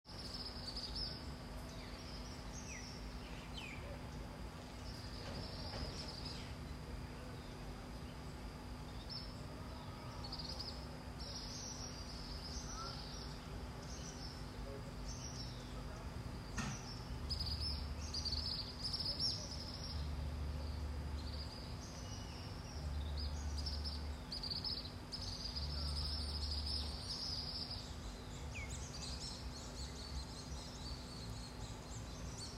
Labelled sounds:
Asian Palm Swift (Cypsiurus balasiensis)
- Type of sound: call
- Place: XTBG, Xishuangbanna, Yunnan, China
- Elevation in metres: 600
- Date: 2021-12-13 10:17